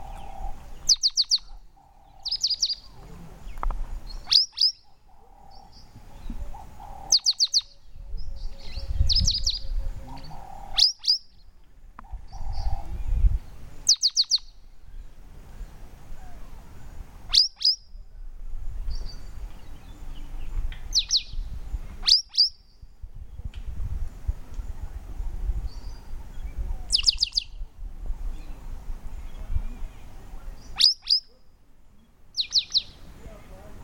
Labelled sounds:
African Pied Wagtail (Motacilla aguimp)
- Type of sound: song
- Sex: male
- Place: Manyoni, Singida, Tanzania
- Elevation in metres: 1400
- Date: 2014-07-10 18:15